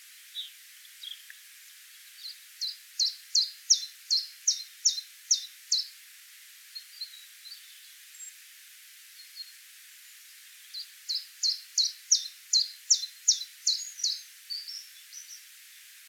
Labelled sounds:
Common Chiffchaff (Phylloscopus collybita)
- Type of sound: song